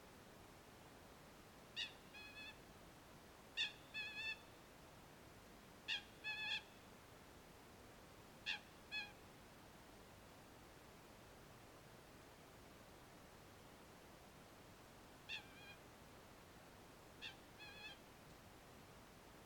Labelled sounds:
Eurasian Coot (Fulica atra)
- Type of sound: nocturnal flight call
- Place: Belton Woods, United Kingdom
- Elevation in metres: 130
- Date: 2021-03-20 03:30
- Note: Nocturnal Flight Call Eurasian Coot